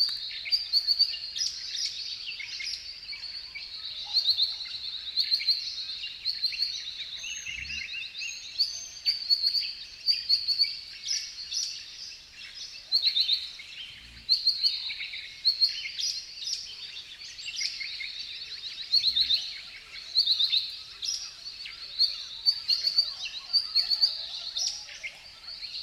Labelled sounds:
White-throated Honeyeater (Melithreptus albogularis)
- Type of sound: song